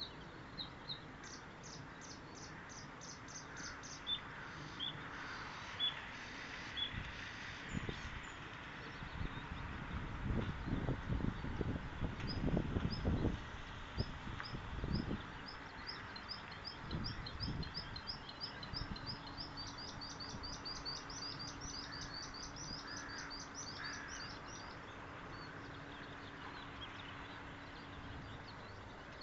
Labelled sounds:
Bluethroat (Luscinia svecica)
- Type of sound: song